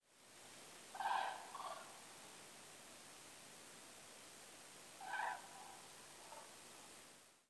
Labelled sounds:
Common Crane (Grus grus)
- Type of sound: nocturnal flight call
- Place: Arrondissement de Bastogne (near Vielsalm), Luxembourg, Région Wallonne, Belgium
- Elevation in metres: 420
- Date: 2022-11-04 03:39
- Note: Editing: amplify +10 db